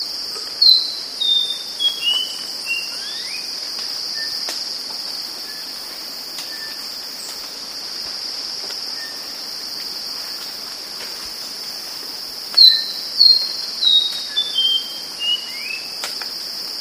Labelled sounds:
Peleng Fantail (Rhipidura habibiei)
- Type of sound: call, song
- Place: Kokolomboi, Peleng - site 2 above village, Indonesia
- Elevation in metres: 900
- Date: 2009-03-27 00:00